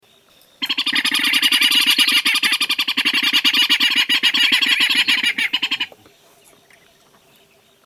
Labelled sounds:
Madagascar Rail (Rallus madagascariensis)
- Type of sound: song
- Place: Bemenavika, Madagascar
- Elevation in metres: 1700
- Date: 2012-10-16